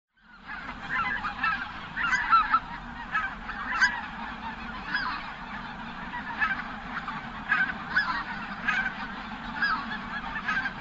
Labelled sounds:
Greater White-fronted Goose (Anser albifrons)
- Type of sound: call
- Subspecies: albifrons
- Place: Gülpe, Brandenburg, Germany
- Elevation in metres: 24
- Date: 2009-01-13 17:30
- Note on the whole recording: Typical 'chuntering' calls in the darkness after arrival at sleeping water, with some distance calls between